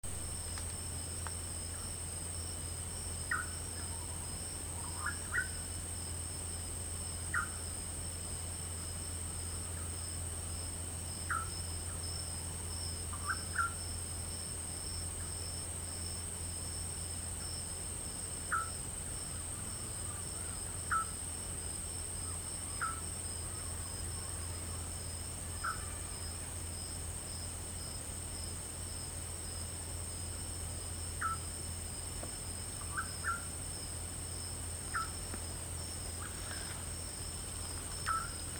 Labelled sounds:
Band-tailed Nighthawk (Nyctiprogne leucopyga)
- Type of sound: song
- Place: vereda El Delirio, Orocue, Casanare, Colombia
- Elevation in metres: 130
- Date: 2012-02-08 18:15